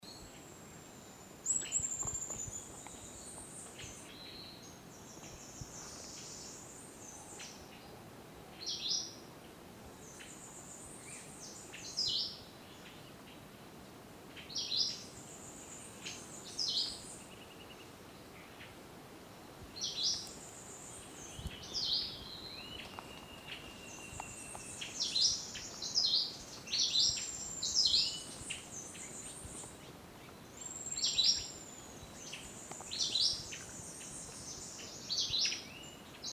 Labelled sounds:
Olivaceous Piculet (Picumnus olivaceus)
- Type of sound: song
- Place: Campo Verde, Tumbes, Peru
- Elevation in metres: 550
- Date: 2009-06-15 07:10
- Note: Response to playback from a pair sitting 7-8m up in canopy of low-stature humid forest, with flock. Seen well